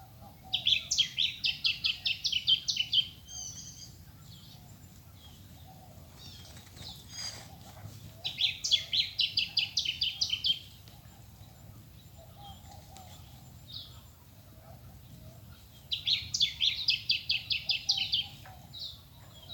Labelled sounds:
Lemon-bellied Flyrobin (Microeca flavigaster)
- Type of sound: song